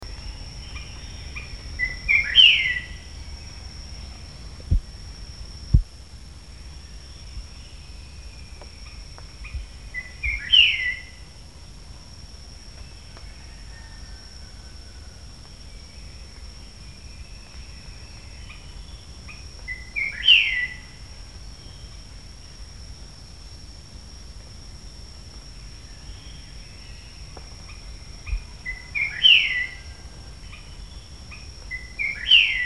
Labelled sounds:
Philippine Bulbul (Hypsipetes philippinus)
- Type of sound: song
- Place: Rajah Sikatuna NP, Bohol, Philippines
- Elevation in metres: 380
- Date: 1999-03-07 08:00